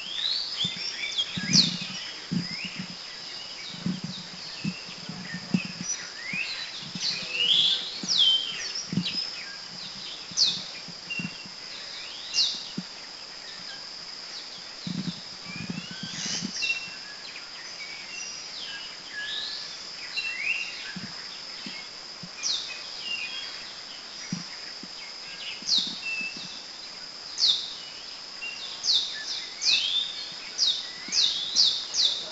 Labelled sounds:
Apo Myna (Goodfellowia miranda)